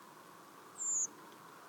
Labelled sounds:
Redwing (Turdus iliacus)
- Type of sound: nocturnal flight call
- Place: Great Britain (near Kintore), Aberdeenshire, Scotland, United Kingdom
- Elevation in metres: 60
- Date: 2021-10-17 20:47